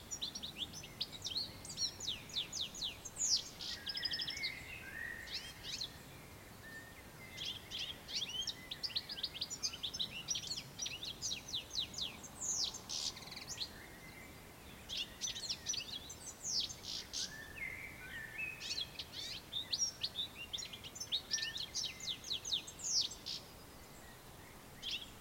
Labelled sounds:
European Goldfinch (Carduelis carduelis)
- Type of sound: song